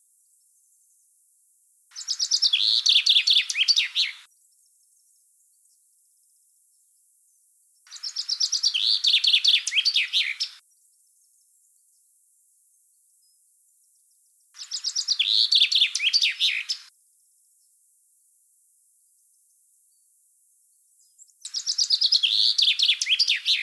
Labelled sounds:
Common Chaffinch (Fringilla coelebs)
- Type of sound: song